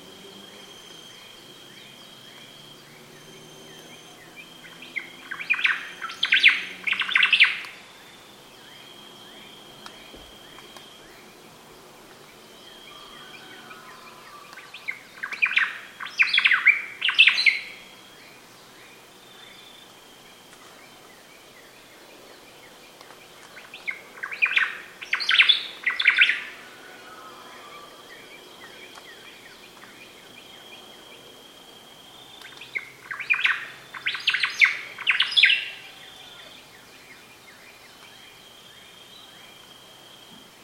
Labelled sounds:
Omao (Myadestes obscurus)